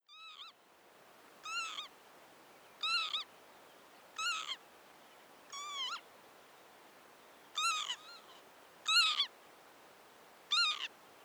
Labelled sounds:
Northern Lapwing (Vanellus vanellus)
- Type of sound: alarm call
- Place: Võiera, Põhja-Pärnumaa Rural Municipality, Pärnu County, Estonia
- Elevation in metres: 30
- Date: 2022-05-24 10:00